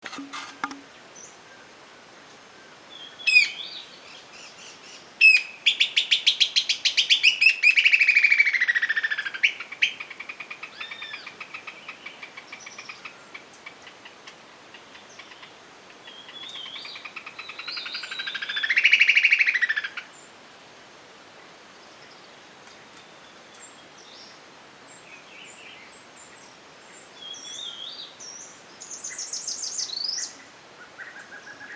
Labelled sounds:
Great Xenops (Megaxenops parnaguae)
- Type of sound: song
- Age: adult
- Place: Boa Nova, Bahia, Brazil
- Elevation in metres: 800
- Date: 2015-02-24 10:00